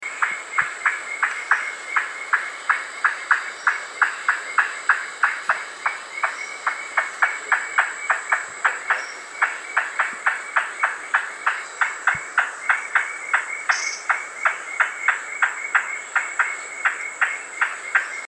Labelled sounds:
Western Nicator (Nicator chloris)
- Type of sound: call
- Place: Ankasa NR, Ghana
- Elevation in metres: 100
- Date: 2016-04-10